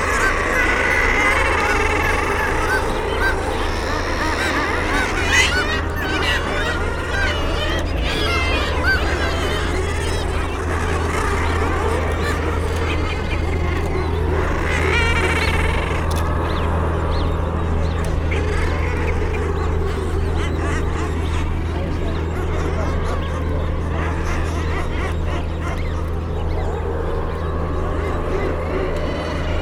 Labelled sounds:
Common Murre (Uria aalge)